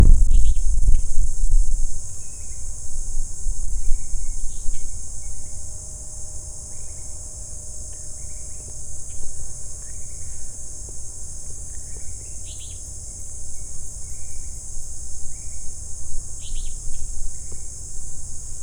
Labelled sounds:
Alder Flycatcher (Empidonax alnorum)
- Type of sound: song
- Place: 1 (near Elm Grove), Bossier Parish, Louisiana, United States
- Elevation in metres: 40
- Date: 2013-08-09 08:26
- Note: Same- after XC215910. Song of 1 of group